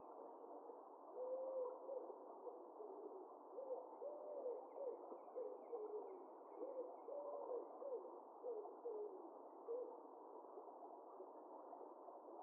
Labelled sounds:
Common Wood Pigeon (Columba palumbus)
- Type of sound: song
- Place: Arrondissement de Rennes (near Rennes), Ille-et-Vilaine, Bretagne, France
- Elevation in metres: 60
- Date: 2023-02-13 08:30